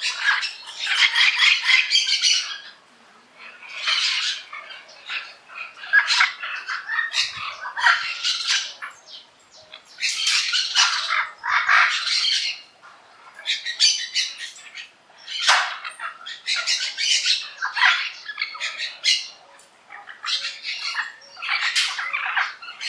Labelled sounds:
Orange-winged Amazon (Amazona amazonica)
- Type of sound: song